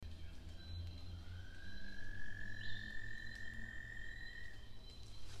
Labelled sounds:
Scaly-throated Honeyguide (Indicator variegatus)
- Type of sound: song
- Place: Eshowe Guesthouse (near Eshowe), King Cetshwayo District Municipality, KwaZulu-Natal, South Africa
- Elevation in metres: 550
- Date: 2022-11-27 07:03
- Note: Not modified. Sound heard & recorded several times but with great intervals. Recorded from Dlinza Forest Aerial Boardwalk at Eshowe, in (a rather tiny patch of) primary rainforest